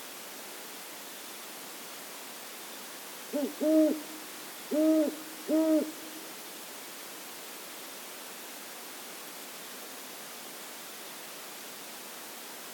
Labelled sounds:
Great Horned Owl (Bubo virginianus)
- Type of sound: song